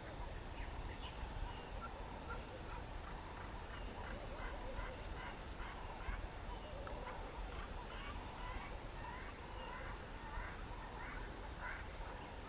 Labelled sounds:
Northern Black Korhaan (Afrotis afraoides)
- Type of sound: call